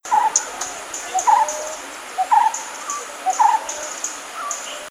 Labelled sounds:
Brown-headed Barbet (Psilopogon zeylanicus)
- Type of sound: song
- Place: Kalawana (near Weddagala), Ratnapura, Sabaragamuwa Province, Sri Lanka
- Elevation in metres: 280
- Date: 2007-03-08 15:00
- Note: In big trees along the river around Blue Magpie Lodge